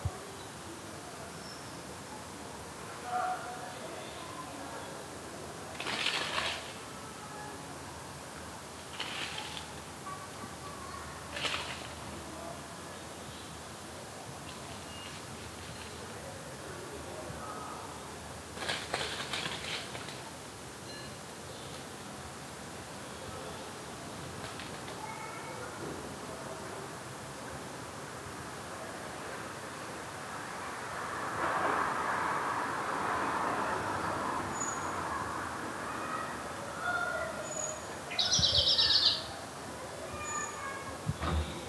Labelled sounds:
Common Blackbird (Turdus merula)
- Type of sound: alarm call, flight call
- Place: Santa Maria, Mato Santo Espírito(near Tavira), Tavira, Faro, Portugal
- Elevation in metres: 30
- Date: 2018-12-22 17:38